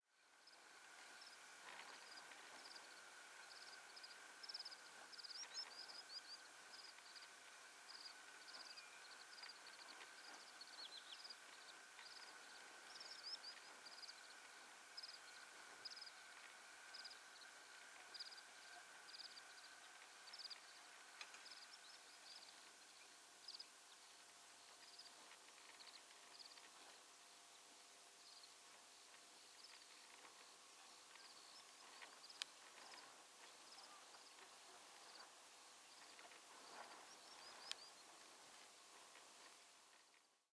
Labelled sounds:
Temminck's Stint (Calidris temminckii)
- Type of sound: nocturnal flight call
- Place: Stepnoy, Sozak, South Kazakhstan Province, Kazakhstan
- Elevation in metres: 260
- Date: 2022-05-04 00:09